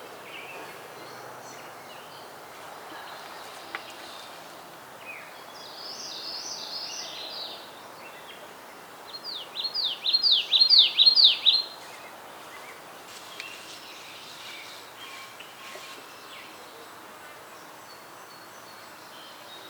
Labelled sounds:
Common Yellowthroat (Geothlypis trichas)
- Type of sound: song